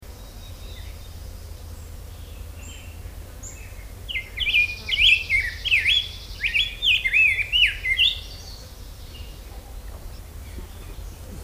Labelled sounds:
Rose-breasted Grosbeak (Pheucticus ludovicianus)
- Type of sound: song
- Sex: male
- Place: Harmony (near Panama), Chautauqua County, New York. Watts Flats Wildlife management Area, United States
- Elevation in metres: 440
- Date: 2014-06-30 13:30
- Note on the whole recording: I shortened the intervals between songs. In the distant background, you can hear a Black-billed Cuckoo vocalizing during most of the length of the tape. Normally you would not expect the male Rose-breasted Grosbeak to be singing on a summer afternoon, but this bird was incessantly for approximately 9 minutes. The habitat was successional hardwood/white pine forest that was surrounded by High Bush Bog on all sides